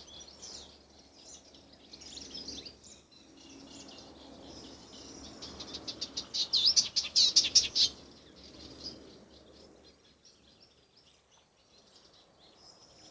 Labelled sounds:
Western Olivaceous Warbler (Iduna opaca)
- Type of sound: song